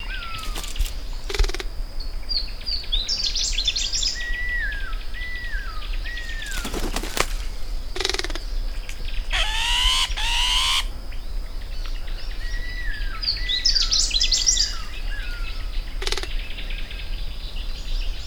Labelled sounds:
Red-capped Coua (Coua ruficeps)
- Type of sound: call
- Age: juvenile
- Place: Ampijoroa Station, Ankarafonsika NP, Mahajanga Prov., Madagascar
- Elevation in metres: 70
- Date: 2020-12-20 06:45